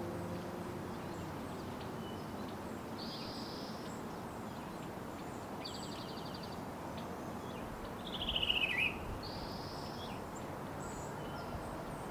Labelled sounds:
Purple Finch (Haemorhous purpureus)
- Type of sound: song